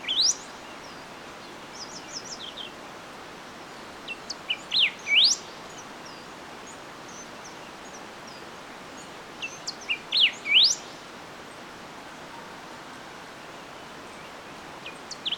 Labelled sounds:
Golden-billed Saltator (Saltator aurantiirostris)
- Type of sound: song